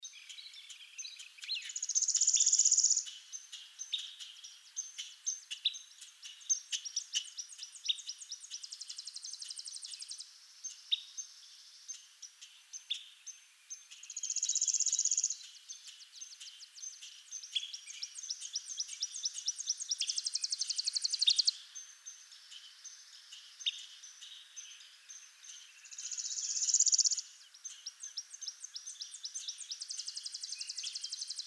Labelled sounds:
Palm Warbler (Setophaga palmarum)
- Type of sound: song
- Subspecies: palmarum
- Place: Pipeline Mainline Road, Fort Nelson, British Columbia, Canada
- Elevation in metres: 300
- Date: 2014-06-17 07:51
- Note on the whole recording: Individual No 1 recorded here today, 1st recording of it